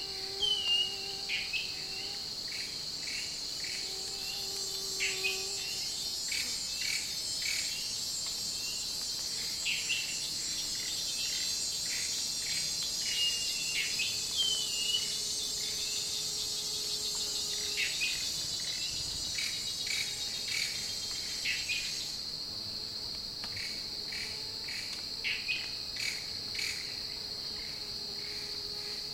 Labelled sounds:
Cinereous Mourner (Laniocera hypopyrra)